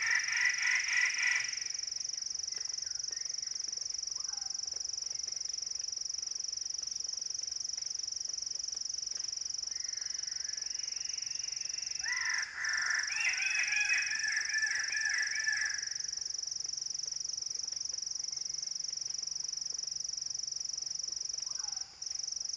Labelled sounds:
Standardwing (Semioptera wallacii)
- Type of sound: song